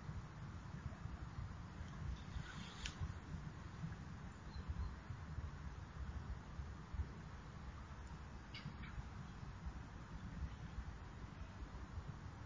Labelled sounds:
Great Tit (Parus major)